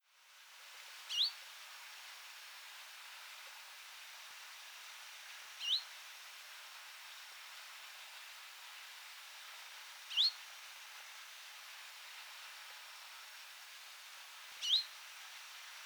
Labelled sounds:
Common Rosefinch (Carpodacus erythrinus)
- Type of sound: call
- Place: Muntasar Oasis, Dhofar Governorate, Oman
- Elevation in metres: 130
- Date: 2017-11-21 07:30
- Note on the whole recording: Bird perched at ~5 meters from me on a palm tree. Probably same bird as XC395381 Recording equipment : Olympus LS-12 + Sennheiser ME66 Sound editing : Light high pass filtering (2000Hz) with Audacity